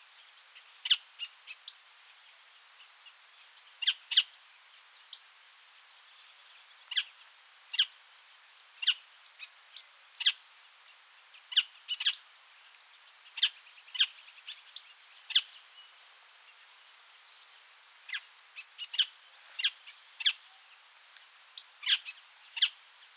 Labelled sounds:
Grey Silky-flycatcher (Ptiliogonys cinereus)
- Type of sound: call